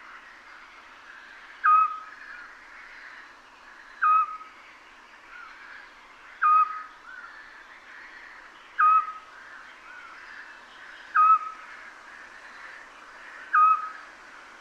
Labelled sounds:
Eurasian Scops Owl (Otus scops)
- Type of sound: duet